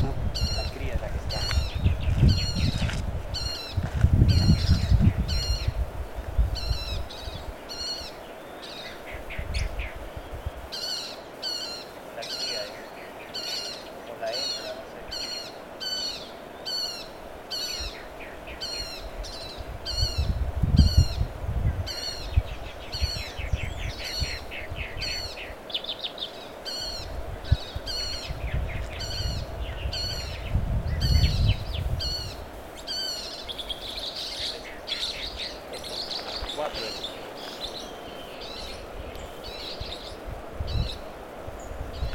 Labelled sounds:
Yellow-faced Parrotlet (Forpus xanthops)
- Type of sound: begging calls?